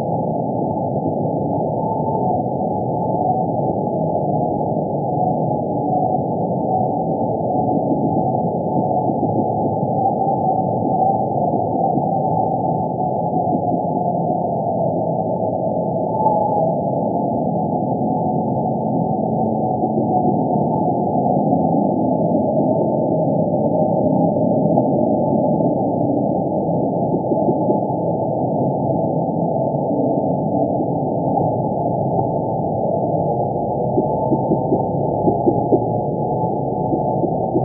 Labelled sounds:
Salvadori's Pheasant (Lophura inornata)
- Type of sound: call